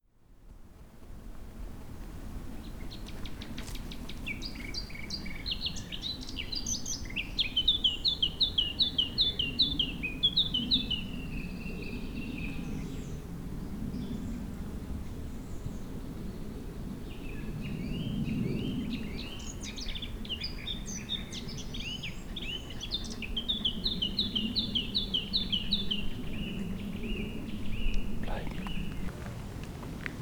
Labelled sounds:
Eurasian Blackcap (Sylvia atricapilla)
- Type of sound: song
- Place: Naturpark Stromberg-Heuchelberg, Baden-Württemberg, Germany
- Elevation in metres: 340
- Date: 2017-06-15 15:05
- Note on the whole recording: Mixed forest. Same bird as XC376068. Cut out some handling noise